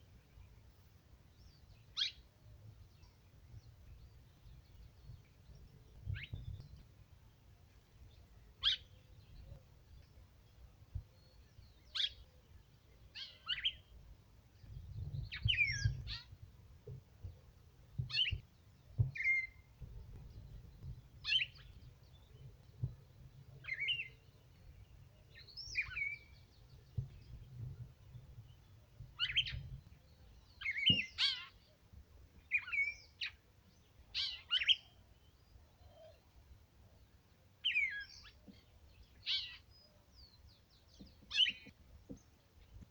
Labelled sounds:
Red-crested Cardinal (Paroaria coronata)
- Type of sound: call
- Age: adult
- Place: Federal Department, Entre Rios, Argentina
- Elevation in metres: 60
- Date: 2019-10-05 07:30